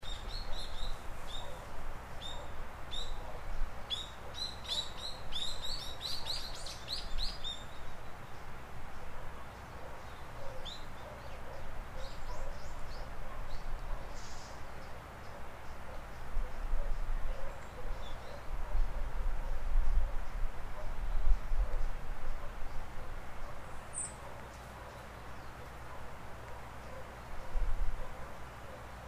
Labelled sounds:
Brown-eared Bulbul (Hypsipetes amaurotis)
- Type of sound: call
- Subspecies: matchiae
- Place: Yakushima-chō, Kagoshima-ken, Japan
- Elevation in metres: 70
- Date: 2015-03-24 05:12